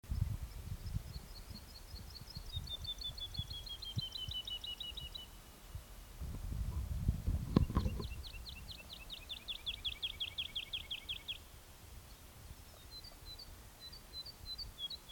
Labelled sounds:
Woodlark (Lullula arborea)
- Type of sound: song
- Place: Strängnäs Municipality, Södermanlands län, Sweden
- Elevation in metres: 20
- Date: 2020-07-04 14:27